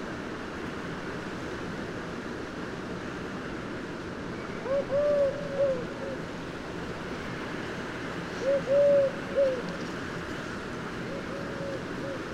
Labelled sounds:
Eurasian Collared Dove (Streptopelia decaocto)
- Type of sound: song